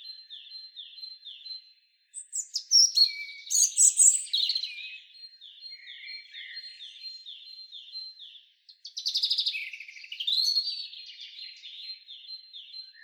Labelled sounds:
European Robin (Erithacus rubecula)
- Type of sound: song